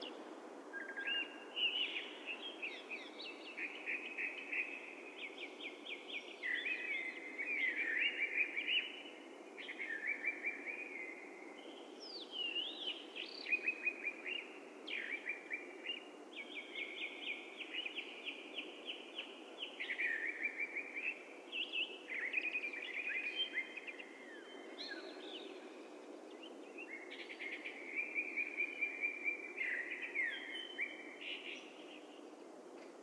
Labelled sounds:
Chinese Blackbird (Turdus mandarinus)
- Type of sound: dawn song